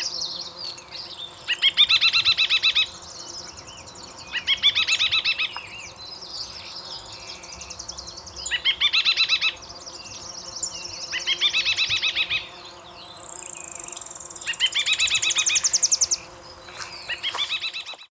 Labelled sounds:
Himalayan White-browed Rosefinch (Carpodacus thura)
- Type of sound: song